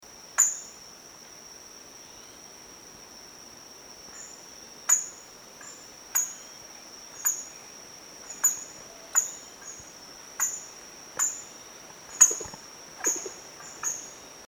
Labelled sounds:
Crimson-bellied Woodpecker (Campephilus haematogaster)
- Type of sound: call
- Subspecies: splendens
- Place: Cerro Pirre (ridge), Panama
- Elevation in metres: 1100
- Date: 2016-12-15